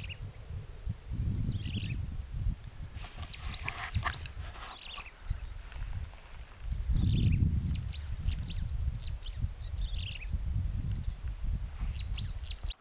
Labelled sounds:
Levaillant's Cisticola (Cisticola tinniens)
- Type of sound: call